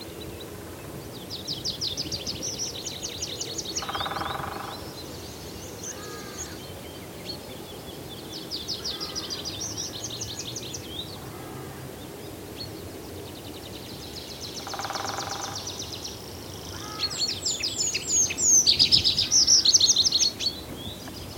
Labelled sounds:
Tree Pipit (Anthus trivialis)
- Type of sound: song
- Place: Kalmthout, Antwerpen, Vlaanderen, Belgium
- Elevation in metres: 20
- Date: 2021-03-31 00:00